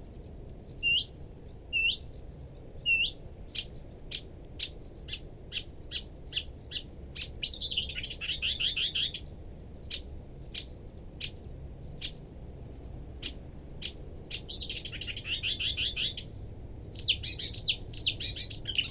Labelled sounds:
Marsh Warbler (Acrocephalus palustris)
- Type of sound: song